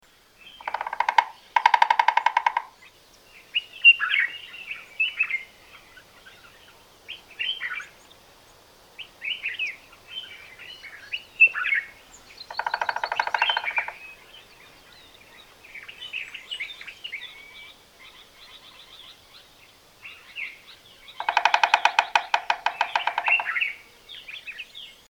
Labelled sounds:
Bearded Woodpecker (Chloropicus namaquus)
- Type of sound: drumming
- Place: Masuku Lodge, Choma, Southern, Zambia
- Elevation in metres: 1200
- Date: 2022-10-22 08:00